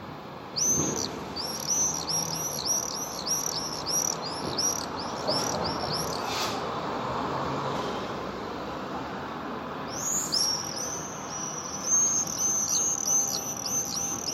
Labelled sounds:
Common Swift (Apus apus)
- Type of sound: duet